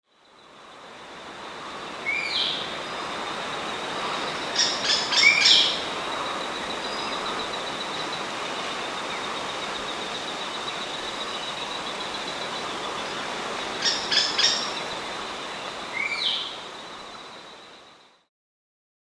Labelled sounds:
Bay Woodpecker (Blythipicus pyrrhotis)
- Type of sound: song
- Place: Ta Nung Valley, Vietnam
- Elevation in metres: 1400